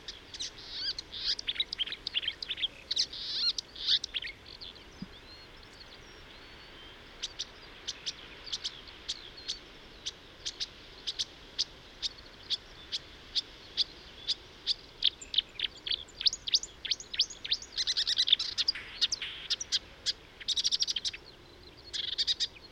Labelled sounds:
Marsh Warbler (Acrocephalus palustris)
- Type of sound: song